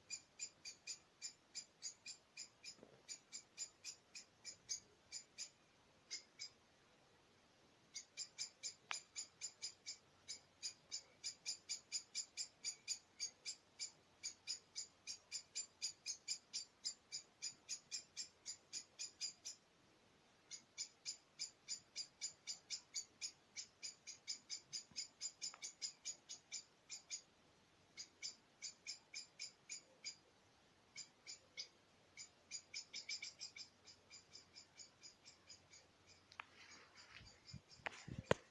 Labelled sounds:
Common Blackbird (Turdus merula)
- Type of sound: call